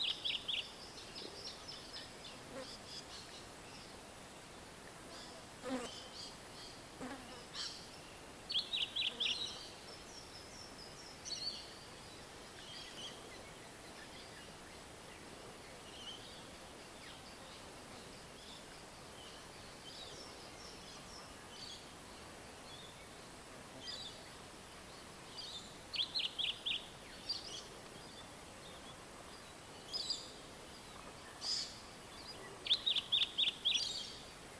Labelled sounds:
Lemon-bellied Flyrobin (Microeca flavigaster)